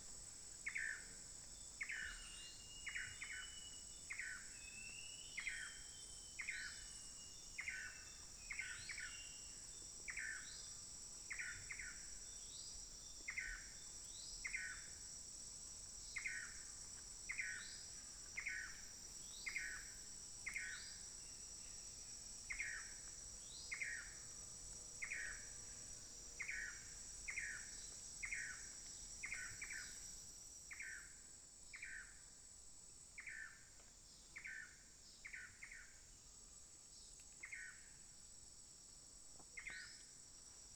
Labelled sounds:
Blue-backed Manakin (Chiroxiphia pareola)
- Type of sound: call